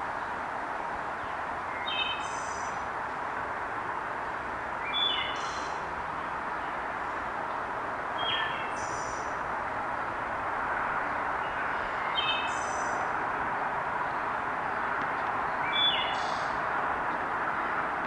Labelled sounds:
Wood Thrush (Hylocichla mustelina)